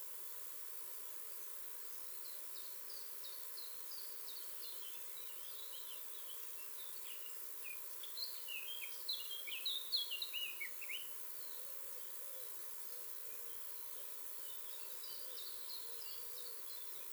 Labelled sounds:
Eurasian Blackcap (Sylvia atricapilla)
- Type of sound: song